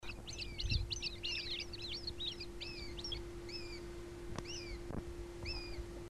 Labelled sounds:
Biscutate Swift (Streptoprocne biscutata)
- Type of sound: song
- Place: Caledonia Peak, nr Nova Friburgo, Brazil
- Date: 2006-09-28 09:00
- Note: top of peak